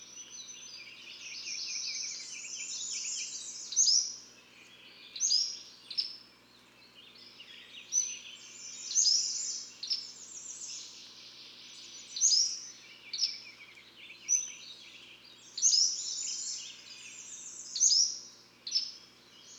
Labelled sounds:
Pacific-slope Flycatcher (Empidonax difficilis)
- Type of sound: song